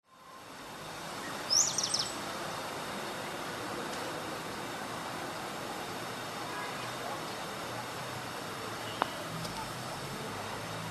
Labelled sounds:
Shiny Cowbird (Molothrus bonariensis)
- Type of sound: song
- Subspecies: aequatorialis
- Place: Hoya de Loja - Área Urbana, Ecuador
- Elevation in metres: 2100
- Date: 2015-01-03 07:00
- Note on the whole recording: Recorded in the middle of the city